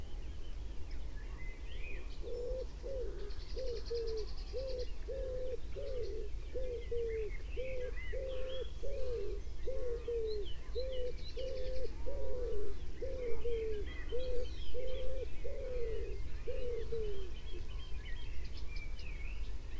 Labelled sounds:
Common Wood Pigeon (Columba palumbus)
- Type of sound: song
- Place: Tacumshin Lake (East End), County Wexford, Ireland
- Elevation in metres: 0
- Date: 2024-04-28 07:00